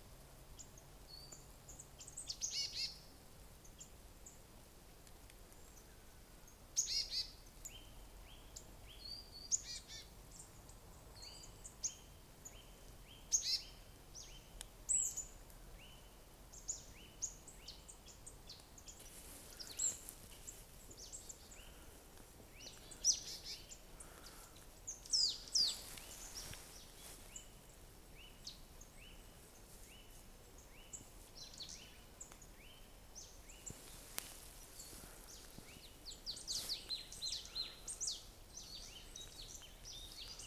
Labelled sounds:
Marsh Tit (Poecile palustris)